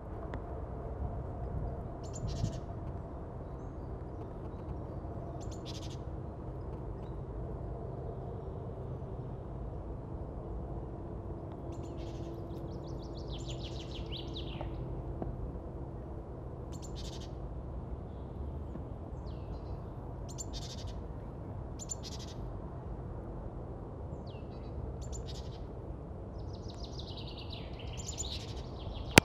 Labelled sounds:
Great Tit (Parus major)
- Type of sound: call
- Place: Davydiv, Pustomytivs'kyi district, L'vivs'ka oblast, Ukraine
- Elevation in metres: 340
- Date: 2021-04-26 13:30